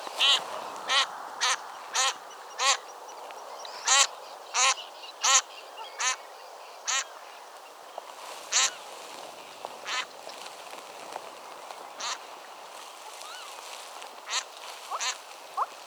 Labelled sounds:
Eurasian Teal (Anas crecca)
- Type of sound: call, flight call
- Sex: female
- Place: Reykhólar, Westfjords Region, Iceland
- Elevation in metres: 10
- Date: 2018-07-18 23:30